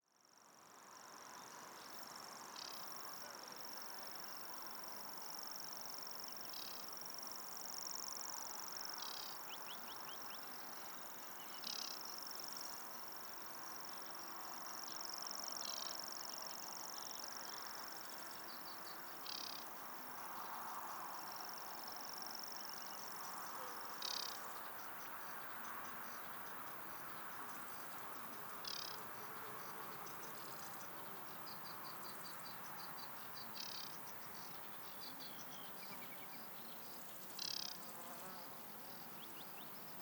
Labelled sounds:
Aquatic Warbler (Acrocephalus paludicola)
- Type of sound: song
- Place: Biebrza, Bagno Ławki (Ławki Swamp), Lower Biebrza Basin, Długa Luka, Poland
- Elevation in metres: 100
- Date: 2021-07-17 12:40
- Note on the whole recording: Ławki marshes, ME 66, Tascam DR-100 MK III